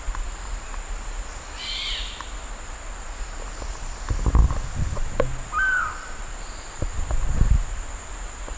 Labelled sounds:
Sao Tome Oriole (Oriolus crassirostris)
- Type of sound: call
- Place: Monte Carmo, Sao Tome
- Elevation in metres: 130
- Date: 2016-08-13 12:00